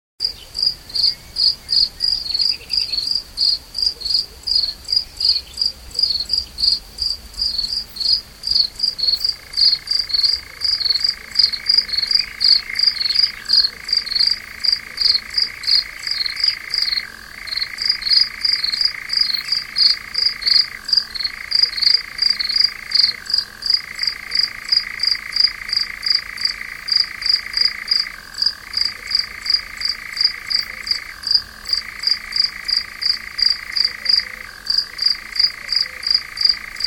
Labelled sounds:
European Nightjar (Caprimulgus europaeus)
- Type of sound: song
- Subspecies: meridionalis
- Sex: male
- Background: Field Cricket (Gryllus campestris)
- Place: Ogledaloto, Strelcha, Pazardzhik Province, Bulgaria
- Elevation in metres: 600
- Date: 2015-05-23 21:12
- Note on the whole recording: Unfortunatelly the crickets' wedding song overshadows the nightjar's one